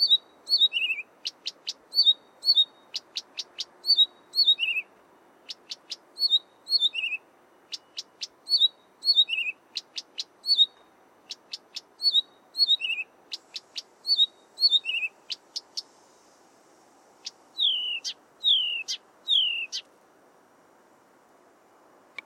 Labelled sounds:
Blyth's Reed Warbler (Acrocephalus dumetorum)
- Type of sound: song